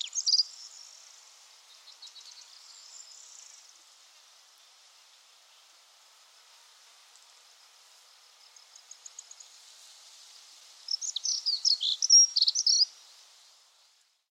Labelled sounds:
Dunnock (Prunella modularis)
- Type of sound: song